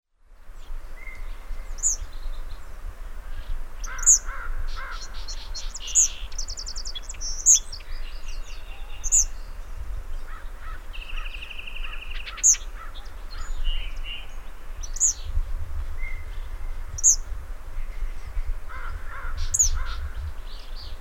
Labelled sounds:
Eastern Kingbird (Tyrannus tyrannus)
- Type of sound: call
- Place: Page Springs, Harney County, Oregon, United States
- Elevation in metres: 1300
- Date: 2020-07-13 06:45